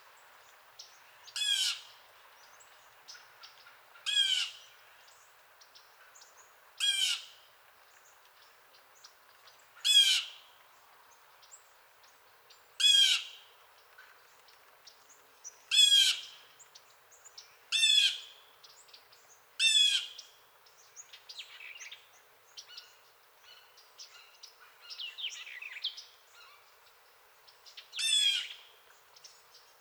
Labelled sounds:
Blue Jay (Cyanocitta cristata)
- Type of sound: call